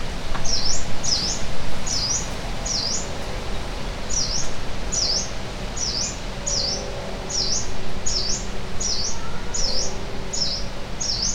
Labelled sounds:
Yellow-browed Warbler (Phylloscopus inornatus)
- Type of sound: call